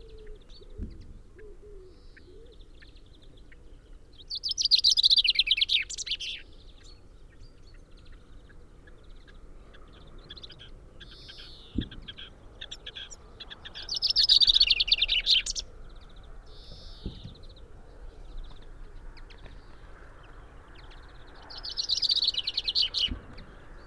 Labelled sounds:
Common Chaffinch (Fringilla coelebs)
- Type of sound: song